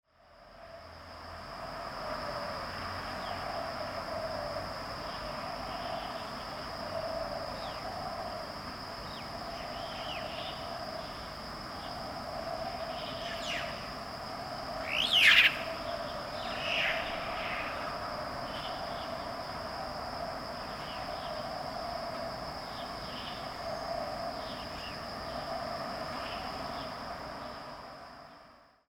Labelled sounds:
Crested Myna (Acridotheres cristatellus)
- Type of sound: call, flight call
- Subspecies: cristatellus
- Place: Tianlin Community, Shanghai, China
- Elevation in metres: 10
- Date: 2022-08-14 06:10